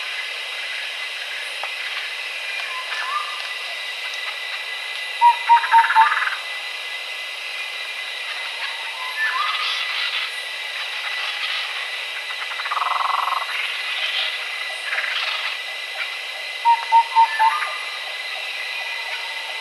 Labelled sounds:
Chestnut-winged Babbler (Cyanoderma erythropterum)